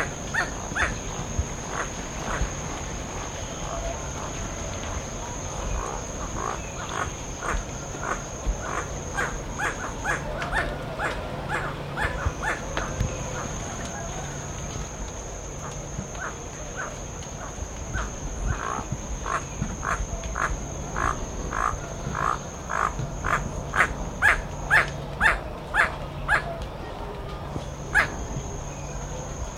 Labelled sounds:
Blue-throated Toucanet (Aulacorhynchus caeruleogularis)
- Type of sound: call